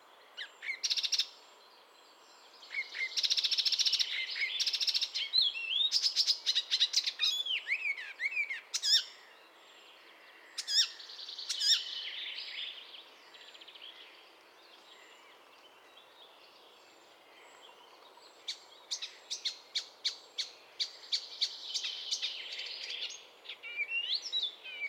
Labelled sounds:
Icterine Warbler (Hippolais icterina)